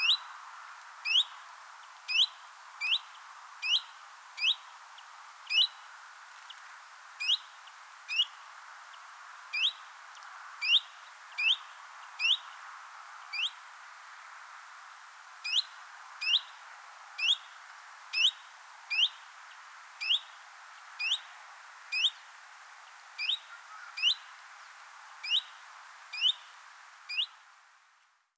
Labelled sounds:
Common Chiffchaff (Phylloscopus collybita)
- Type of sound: call